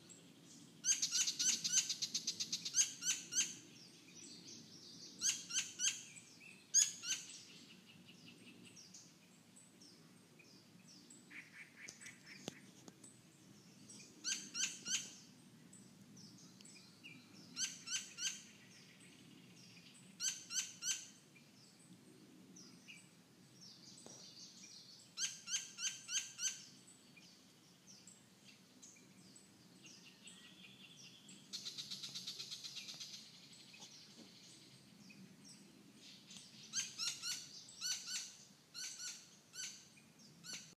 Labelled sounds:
Gila Woodpecker (Melanerpes uropygialis)
- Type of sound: call